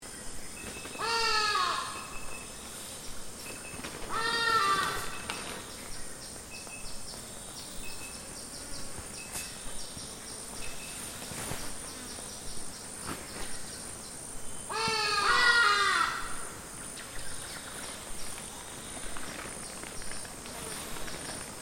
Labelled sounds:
Hadada Ibis (Bostrychia hagedash)
- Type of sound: flight call, song
- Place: Lobeke National park, trail to gran savana, second point of recording., Cameroon
- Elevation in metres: 460
- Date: 2019-03-14 10:00
- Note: Same males as XC489853, but five minutes later